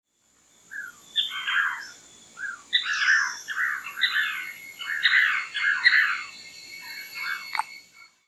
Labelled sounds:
Black-and-yellow Broadbill (Eurylaimus ochromalus)
- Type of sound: alarm call, duet
- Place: Rainforest Discovery Centre, Sepilok, Malaysia
- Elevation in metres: 30
- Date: 2023-12-28 11:00